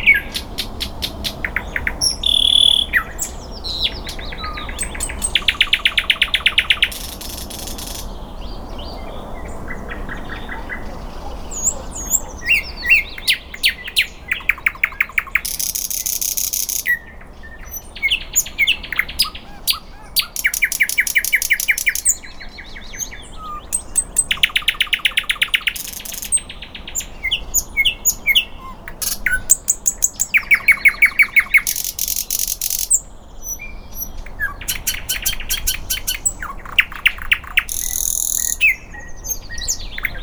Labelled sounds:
Thrush Nightingale (Luscinia luscinia)
- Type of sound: song